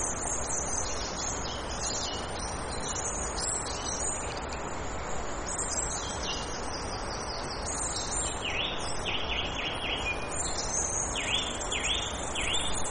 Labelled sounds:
Ochre-breasted Tanager (Chlorothraupis stolzmanni)